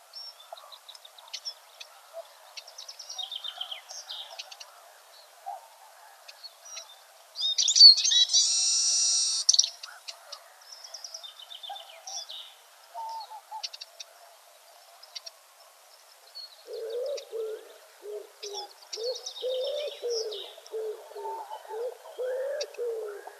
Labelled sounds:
Eurasian Siskin (Spinus spinus)